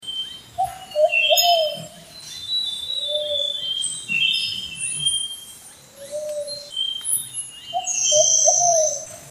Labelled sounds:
Plumbeous Pigeon (Patagioenas plumbea)
- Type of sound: song
- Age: adult
- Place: Mindo, Pichincha, Ecuador
- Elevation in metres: 2050
- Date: 2020-02-17 09:00